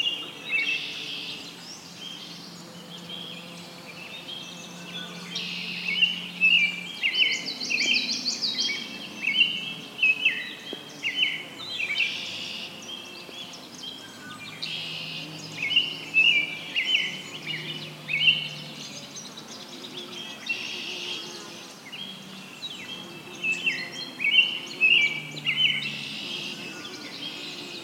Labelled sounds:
American Robin (Turdus migratorius)
- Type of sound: song